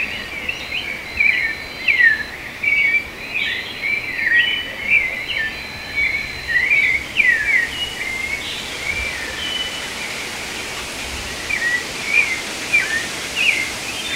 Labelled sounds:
Clay-colored Thrush (Turdus grayi)
- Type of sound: song